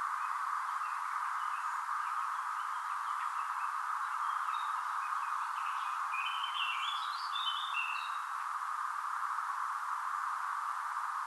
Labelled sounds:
Eurasian Blackcap (Sylvia atricapilla)
- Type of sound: song